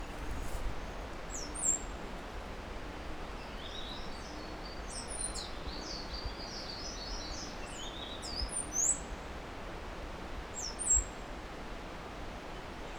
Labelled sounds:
Grey-browed Brushfinch (Arremon assimilis)
- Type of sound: song
- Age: adult
- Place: Villamaría, Caldas, Colombia
- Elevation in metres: 2500
- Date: 2021-01-07 06:55